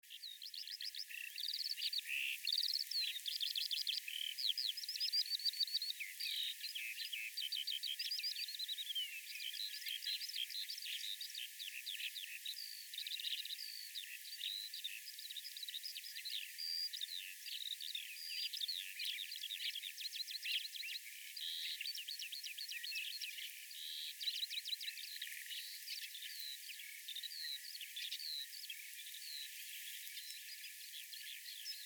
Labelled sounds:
Eurasian Skylark (Alauda arvensis)
- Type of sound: song
- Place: Urzhumskoye lesnichestvo, Zvenigovsky District, Mari El Republic, Russian Federation
- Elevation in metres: 70
- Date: 2014-04-19 09:00